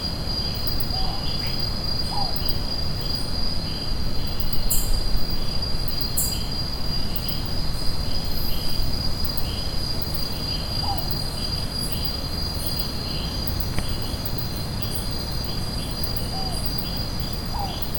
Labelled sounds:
Luzon Hawk-Owl (Ninox philippensis)
- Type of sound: call